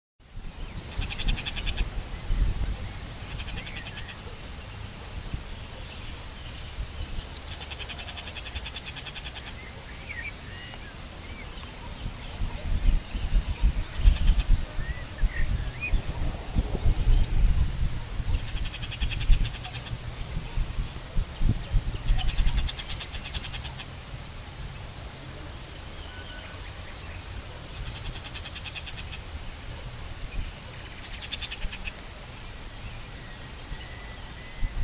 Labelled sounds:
Woodchat Shrike (Lanius senator)
- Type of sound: call
- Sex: male
- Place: Stankovo nive, Strelcha, Pazardzhik Province, Bulgaria
- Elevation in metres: 480
- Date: 2015-06-15 19:15